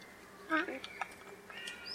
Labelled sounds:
Hooded Crow (Corvus cornix)
- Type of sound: subsong
- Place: Berlin-Kreuzberg, Germany
- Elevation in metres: 40
- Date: 2022-06-22 10:00
- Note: A juvenile Hooded crow (Corvus cornix) babbles. Urban enviroment with basswood, maple and plane trees and various bushes nearby. Clear sky, ca. 20° C, light wind from sw. Recorded with a small hidden recorder close to the birds at a feeding place. NR and HPF applied